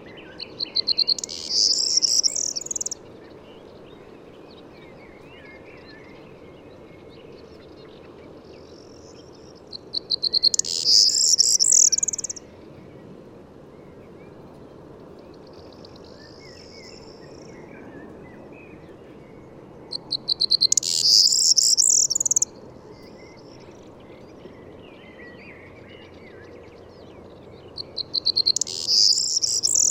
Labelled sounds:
Corn Bunting (Emberiza calandra)
- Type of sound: song